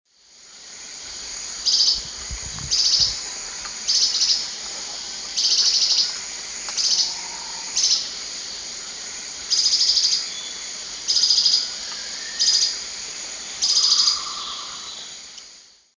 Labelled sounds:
Spot-backed Antbird (Hylophylax naevius)
- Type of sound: call
- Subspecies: theresae
- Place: Orellana: 'Tiputini Biodiversity Station', Ecuador
- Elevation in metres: 235